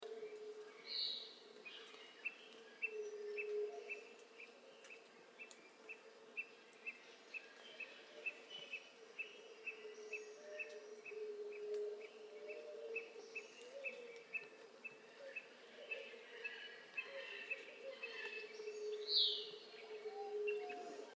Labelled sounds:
Squirrel Cuckoo (Piaya cayana)
- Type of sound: song
- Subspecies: mexicana
- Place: Cañón Cieneguilla, Alamos, Sonora, MX, Mexico
- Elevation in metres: 400
- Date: 2019-07-25 06:32